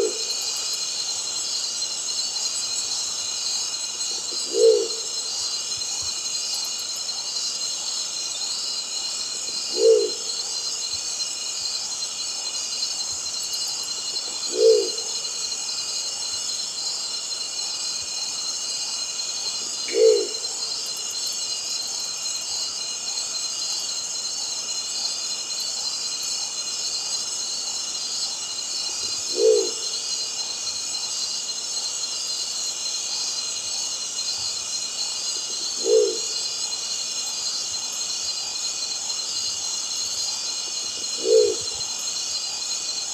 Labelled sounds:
Crested Owl (Lophostrix cristata)
- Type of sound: song